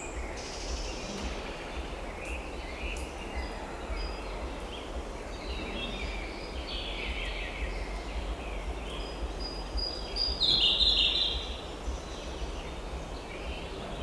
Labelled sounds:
Ural Owl (Strix uralensis)